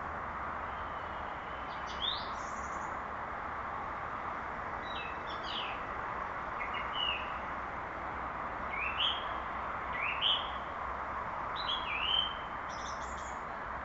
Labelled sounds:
Song Thrush (Turdus philomelos)
- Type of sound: song